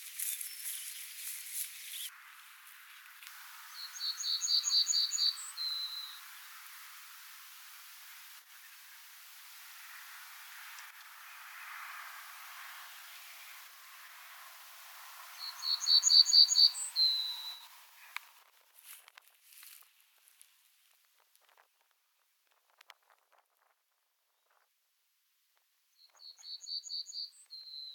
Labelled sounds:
Pine Bunting (Emberiza leucocephalos)
- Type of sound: song